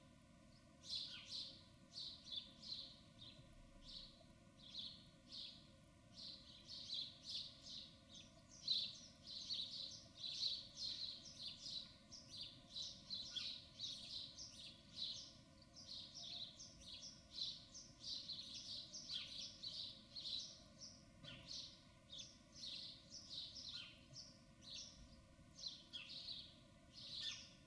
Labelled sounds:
House Sparrow (Passer domesticus)